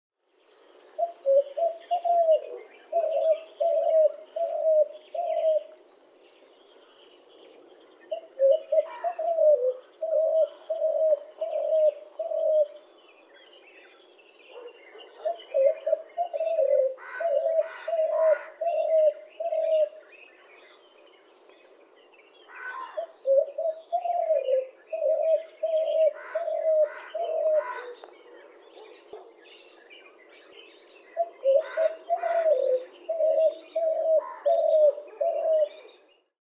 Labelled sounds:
Spotted Dove (Spilopelia chinensis)